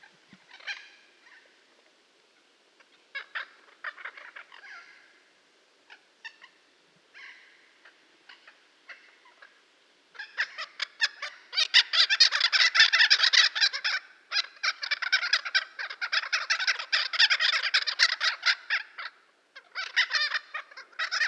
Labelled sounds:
Thick-billed Parrot (Rhynchopsitta pachyrhyncha)
- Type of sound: call